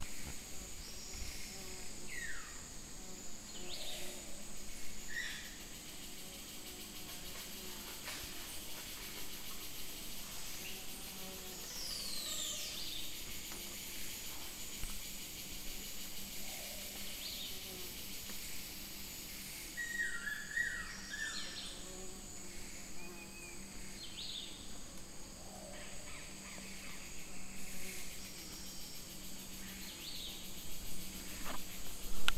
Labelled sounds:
Buff-throated Woodcreeper (Xiphorhynchus guttatus)
- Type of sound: call, song
- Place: San Vicente, Orellana, Ecuador
- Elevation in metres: 220
- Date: 2014-08-01 09:30
- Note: Bosque estacionalmente inundado. Sotobosque dominado por Arecaceae. May be this Xiphorhynchus elegans?